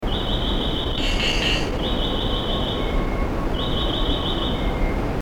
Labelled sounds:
White-breasted Wood Wren (Henicorhina leucosticta)
- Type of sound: song
- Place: Bombuscaro, Podocarpus, Ecuador
- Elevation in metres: 1000
- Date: 2005-04-18 11:00